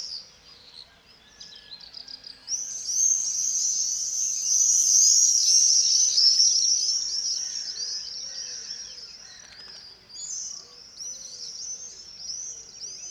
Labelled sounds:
Common Swift (Apus apus)
- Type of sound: flight call